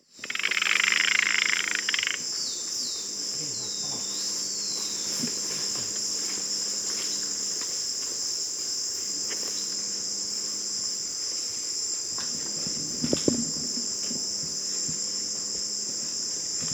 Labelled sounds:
Black-girdled Barbet (Capito dayi)
- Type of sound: call, song
- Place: Itaituba, Pará, Brazil
- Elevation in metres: 40
- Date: 2023-06-18 16:30